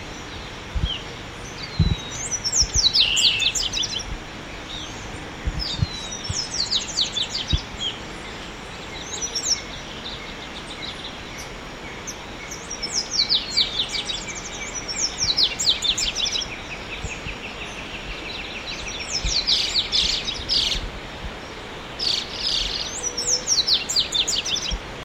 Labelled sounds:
Yellow-bellied Seedeater (Sporophila nigricollis)
- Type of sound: song